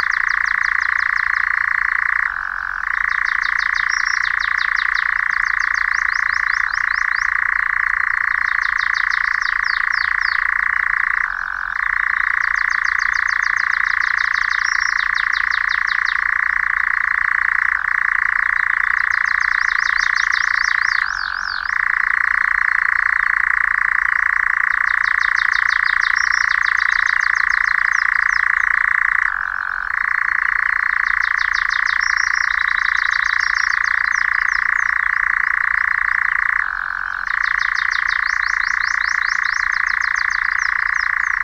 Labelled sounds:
European Nightjar (Caprimulgus europaeus)
- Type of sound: song